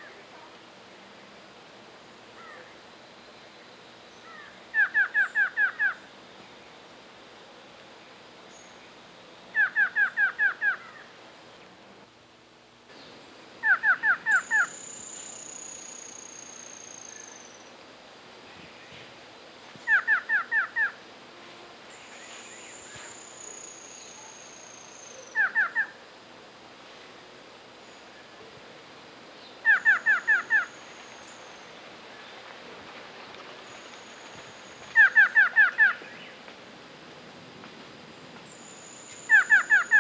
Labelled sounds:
Variable Antshrike (Thamnophilus caerulescens)
- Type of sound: song